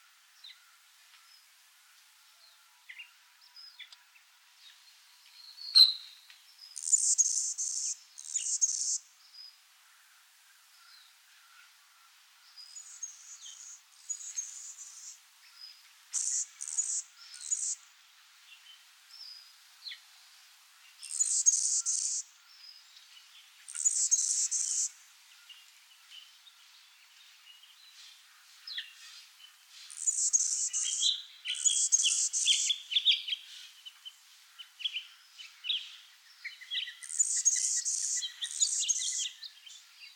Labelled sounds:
Anna's Hummingbird (Calypte anna)
- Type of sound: song